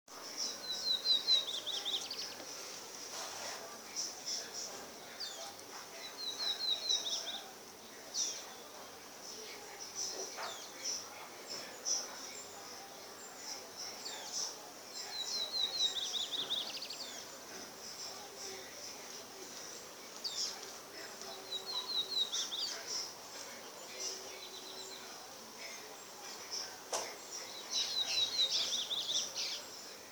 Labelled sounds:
Morelet's Seedeater (Sporophila morelleti)
- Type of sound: song
- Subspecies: morelleti
- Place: Santa Rita de Copán, Honduras
- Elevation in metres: 650
- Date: 2014-08-31 08:30